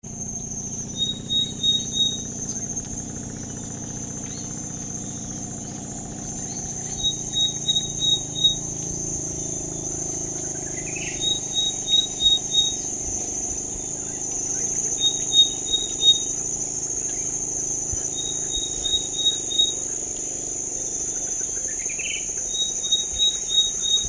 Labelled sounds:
Red-cheeked Wattle-eye (Platysteira blissetti)
- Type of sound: song
- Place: Antwikwaa, Kakum National Park, Ghana
- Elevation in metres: 100
- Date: 2010-03-03
- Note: Seen well in thick cover singing as it moved around us